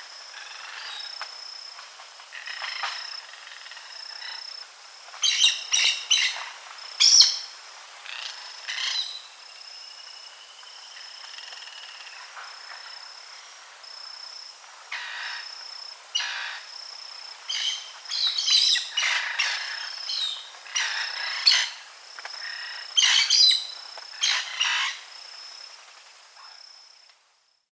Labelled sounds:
Chestnut-eared Aracari (Pteroglossus castanotis)
- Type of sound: song